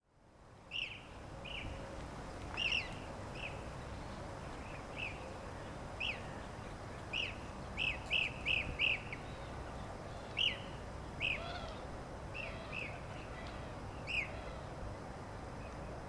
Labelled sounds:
Blue-cheeked Bee-eater (Merops persicus)
- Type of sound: call
- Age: adult, juvenile
- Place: Mushreef Palace Gardens, United Arab Emirates
- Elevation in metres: 0
- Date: 2020-09-04 11:00
- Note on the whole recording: Groups perched in tall trees, calling regularly whilst perching and making feeding forays